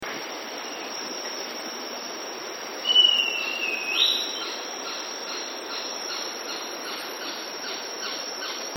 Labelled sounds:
Guianan Schiffornis (Schiffornis olivacea)
- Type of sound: song
- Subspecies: wallacii
- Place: Presidente Figueiredo, Amazonas, Brazil
- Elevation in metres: 50
- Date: 2010-07-22 17:00